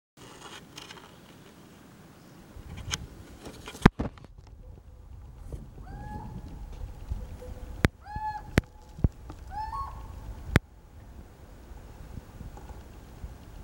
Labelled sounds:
Little Owl (Athene noctua)
- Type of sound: call, song
- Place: Drăgășani, Municipiul Drăgășani, Județul Vâlcea, Romania
- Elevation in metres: 160
- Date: 2015-02-24 03:00